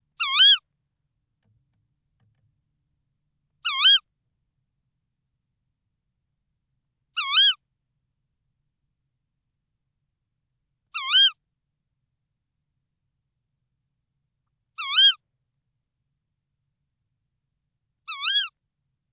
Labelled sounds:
Tawny Owl (Strix aluco)
- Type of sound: call, keewick
- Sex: female
- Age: adult
- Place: near Hessay, York, England, United Kingdom
- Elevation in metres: 20
- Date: 2021-03-27 20:00
- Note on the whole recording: keewick call from bird in nest cavity; later obs suggest this is just prior to egg-laying; very close, mic next to bird; unmodified recording